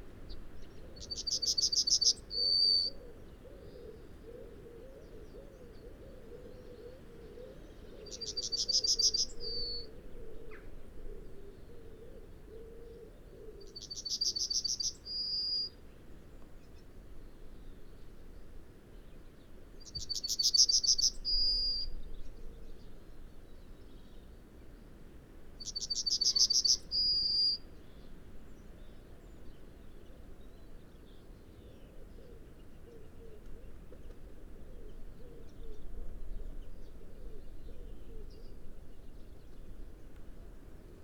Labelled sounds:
Yellowhammer (Emberiza citrinella)
- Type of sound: song